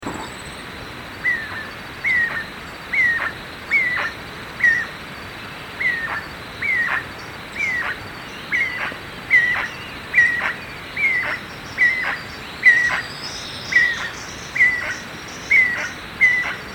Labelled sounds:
Red-faced Guan (Penelope dabbenei)
- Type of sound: call
- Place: Jujuy; near Calilegua National Park, just outside park boundary, Argentina
- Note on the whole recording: Previously published on AVoCet as AV7994. Certainty: 100%. ID determined by: not specifically indicated; recordist normally sees birds recorded and indicates if any question; matches XC cuts. GPS: xeno-canto. digitized from cassette